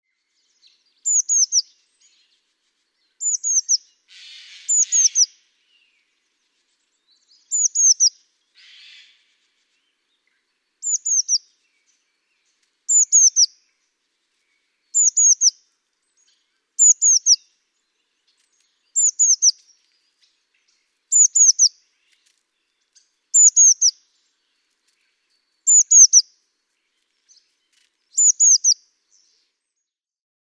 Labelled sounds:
Eurasian Blue Tit (Cyanistes caeruleus)
- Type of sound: song
- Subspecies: caeruleus
- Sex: male
- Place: Gmina Czosnów (near Adamówek), nowodworski, mazowieckie, Poland
- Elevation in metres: 70
- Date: 2018-03-09 10:00